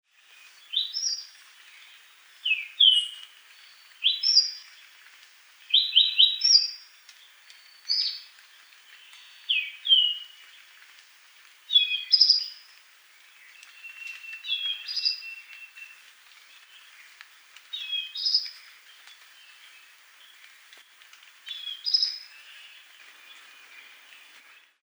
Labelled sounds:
Orange-bellied Euphonia (Euphonia xanthogaster)
- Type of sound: song
- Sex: male
- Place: Reserva Las Tangaras, Mindo, Pichincha, Ecuador
- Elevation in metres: 1400
- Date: 2013-12-13 06:08